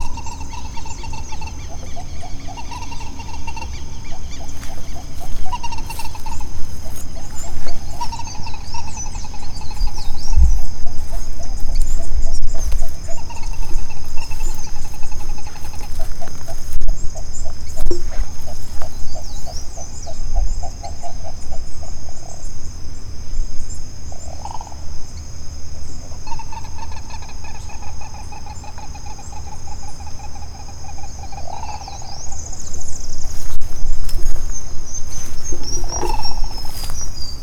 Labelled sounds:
Green Ibis (Mesembrinibis cayennensis)
- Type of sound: call, song
- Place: Candelaria, Misiones, Argentina
- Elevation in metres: 120
- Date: 2015-05-23 14:00
- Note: Se observaron tres grupos, uno de ellos hasta con once individuos. Forrajeaban en un bañado. Muy ariscos sobrevolaban la selva en galería mientras emitían diversas voces